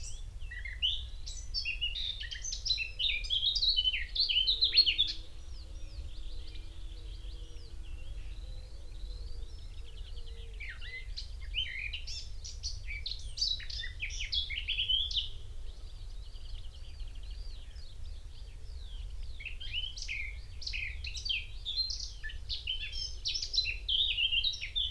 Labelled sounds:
Eurasian Blackcap (Sylvia atricapilla)
- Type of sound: song